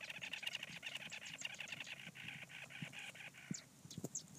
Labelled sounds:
Black Rail (Laterallus jamaicensis)
- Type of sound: alarm call
- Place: Anahuac National Wildlife Refuge Chambers County, Texas, United States
- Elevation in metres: 0
- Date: 2016-04-05 09:00